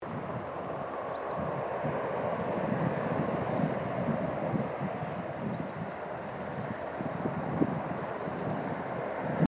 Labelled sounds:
Western Yellow Wagtail (Motacilla flava)
- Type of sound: call
- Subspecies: flava
- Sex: male
- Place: Road End (near Virkie), Shetland Islands, Scotland, United Kingdom
- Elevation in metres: 0
- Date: 2022-05-22 17:00
- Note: Series of four calls from migrant in rough grass by airstrip (aircraft noise in background)